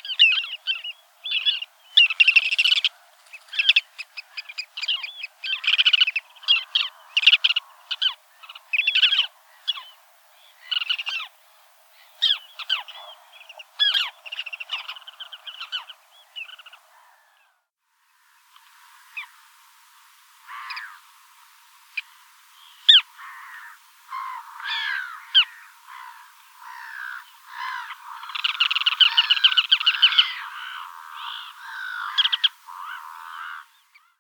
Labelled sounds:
Ruddy Turnstone (Arenaria interpres)
- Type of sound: call